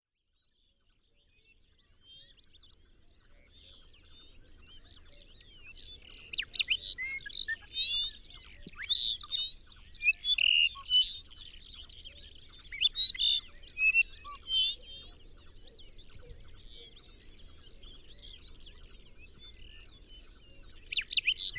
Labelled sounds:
Dupont's Lark (Chersophilus duponti)
- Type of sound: song
- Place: Tierra de Sepúlveda (near Carrascal del Río), Segovia, Castilla y León, Spain
- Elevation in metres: 1000
- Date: 2023-05-18 06:00